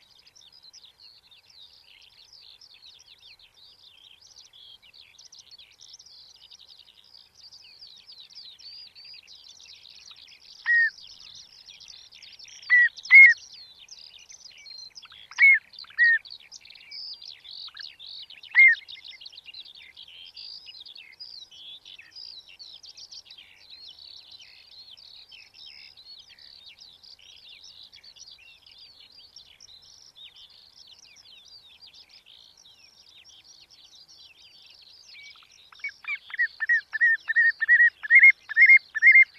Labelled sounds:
Common Redshank (Tringa totanus)